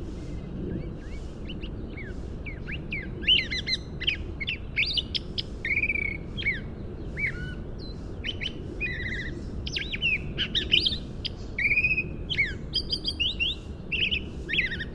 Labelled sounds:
Curve-billed Thrasher (Toxostoma curvirostre)